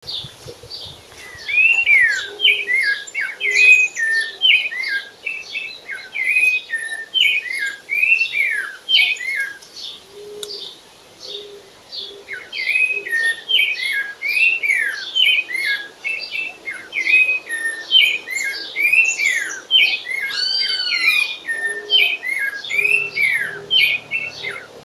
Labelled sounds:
Rufous-bellied Thrush (Turdus rufiventris)
- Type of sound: song
- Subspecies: rufiventris
- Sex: male
- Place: Pelotas, Pelotas, Rio Grande do Sul, Brazil
- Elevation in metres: 10
- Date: 2015-11-04 06:30